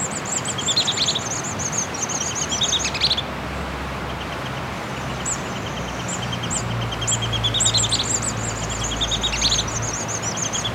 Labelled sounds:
Mouse-colored Tyrannulet (Phaeomyias murina)
- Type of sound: dawn song